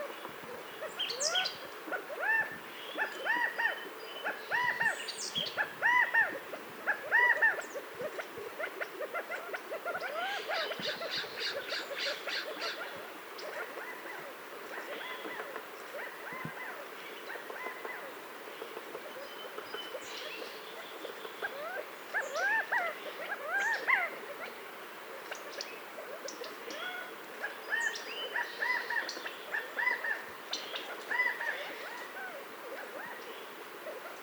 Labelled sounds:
California Quail (Callipepla californica)
- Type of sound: call